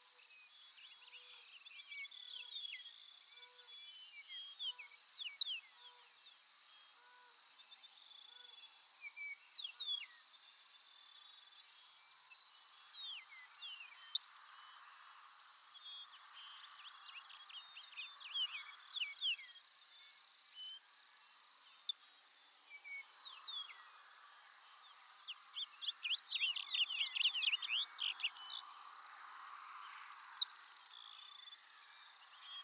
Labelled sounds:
Grasshopper Sparrow (Ammodramus savannarum)
- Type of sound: song